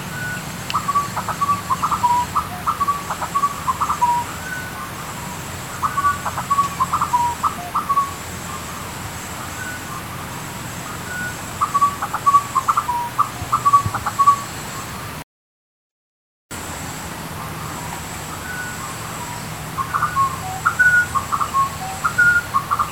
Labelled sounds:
Song Wren (Cyphorhinus phaeocephalus)
- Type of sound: song